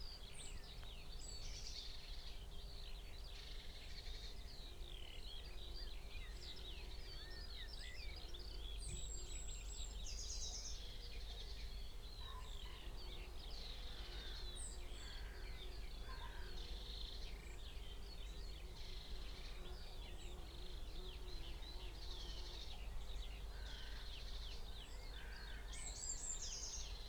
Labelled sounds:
Willow Warbler (Phylloscopus trochilus)